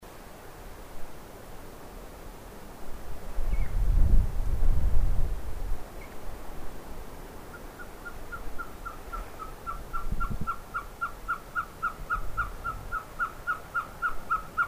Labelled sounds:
Austral Pygmy Owl (Glaucidium nana)
- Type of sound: song
- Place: Refugio Neumeyer, Valle Challhuaco, Bariloche, Rio Negro, Argentina
- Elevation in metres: 1300
- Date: 2012-03-24